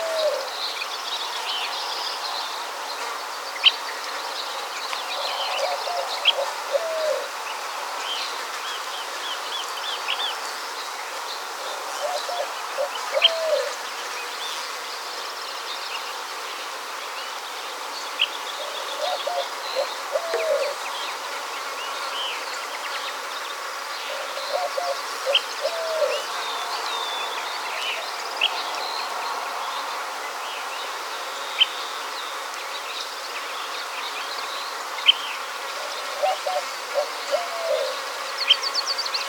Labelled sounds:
White-winged Dove (Zenaida asiatica)
- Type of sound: song